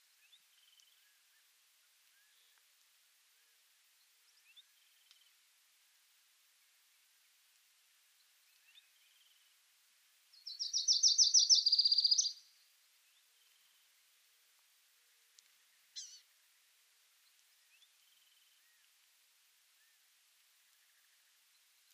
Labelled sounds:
Lucy's Warbler (Leiothlypis luciae)
- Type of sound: song